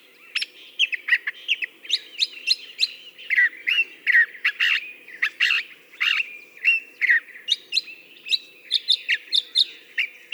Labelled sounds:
California Thrasher (Toxostoma redivivum)
- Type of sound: song